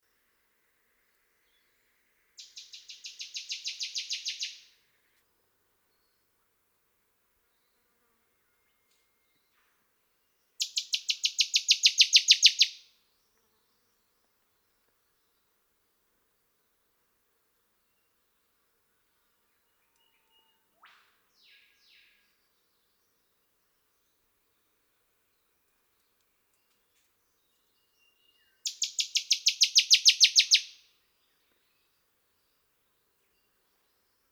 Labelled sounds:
Rufous Scrubbird (Atrichornis rufescens)
- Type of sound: song
- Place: Upper Horseshoe Creek, Kyogle Council, New South Wales, Australia
- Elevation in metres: 1100
- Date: 2018-11-04 10:00
- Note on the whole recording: bird calling from trackside dense vine thicket in rainforest clearing